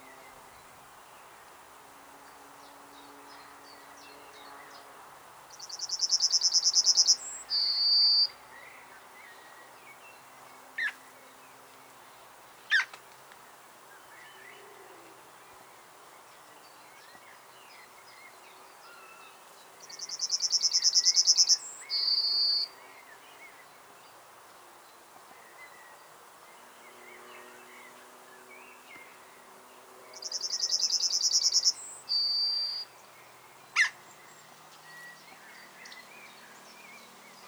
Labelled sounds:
Yellowhammer (Emberiza citrinella)
- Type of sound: song